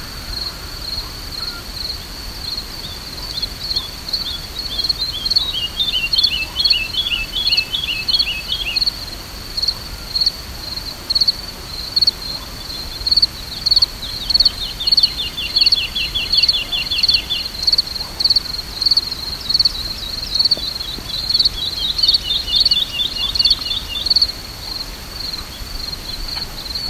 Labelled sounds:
Woodlark (Lullula arborea)
- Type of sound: song